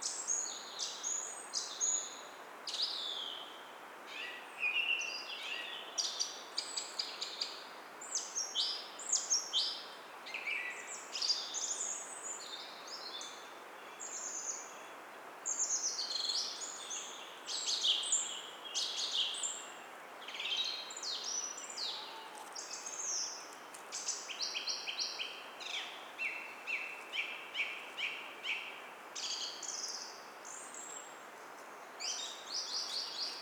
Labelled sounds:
Song Thrush (Turdus philomelos)
- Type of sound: song